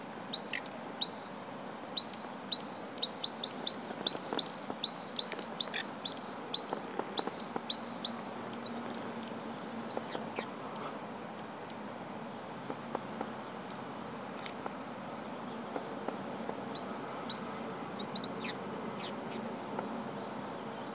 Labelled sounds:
Collared Bush Robin (Tarsiger johnstoniae)
- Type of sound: alarm call
- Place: Renai Township, Nantou County, Taiwan
- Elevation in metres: 3000
- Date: 2013-05-30 06:00